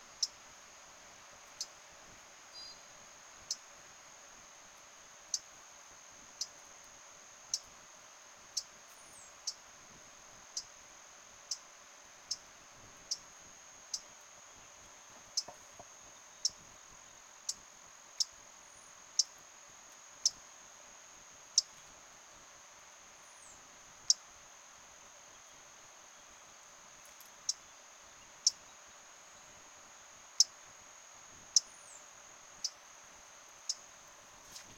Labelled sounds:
MacGillivray's Warbler (Geothlypis tolmiei)
- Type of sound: call